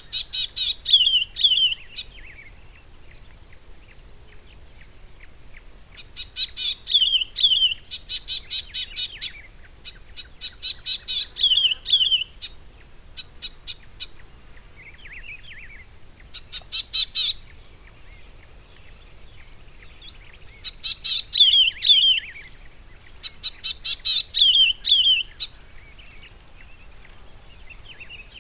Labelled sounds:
Grey-eyed Greenlet (Hylophilus amaurocephalus)